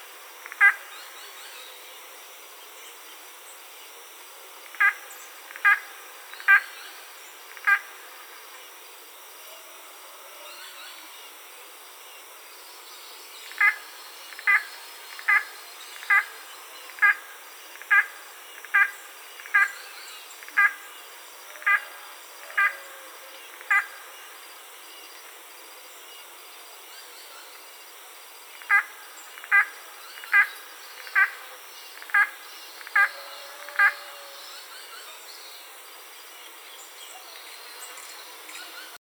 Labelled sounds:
Rio de Janeiro Antbird (Cercomacra brasiliana)
- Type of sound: song